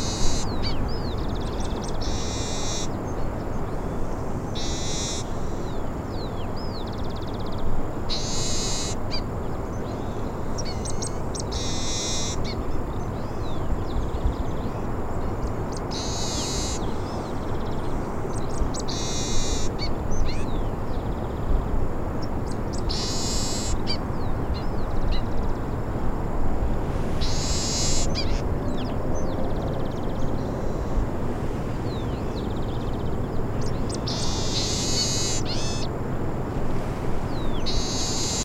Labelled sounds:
Red-breasted Blackbird (Leistes militaris)